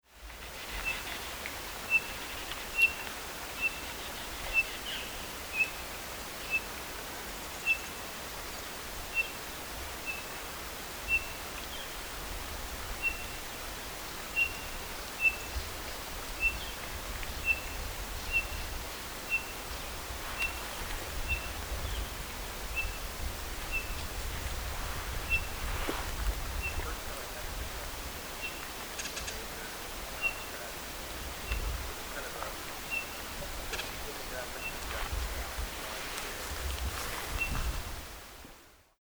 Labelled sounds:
Townsend's Solitaire (Myadestes townsendi)
- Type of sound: call
- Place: Mount Diablo SP, Clayton, Contra Costa County, California, United States
- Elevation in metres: 600
- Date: 2020-11-28 14:30
- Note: Calling from the top of a oak near creek crossing. Edited with High pass filter and normalized